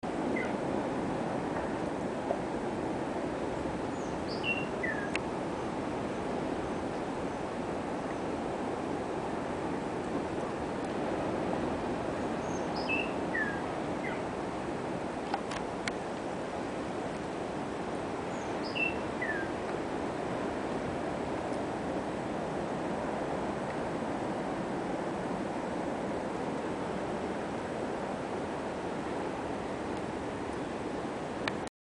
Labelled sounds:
Long-billed Wren (Cantorchilus longirostris)
- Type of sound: song
- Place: São Francisco do Sul SC, Brazil
- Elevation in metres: 5
- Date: 2006-10-26 12:13